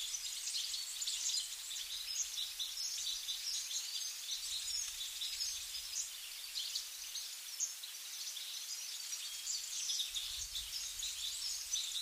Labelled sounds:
European Greenfinch (Chloris chloris)
- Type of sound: call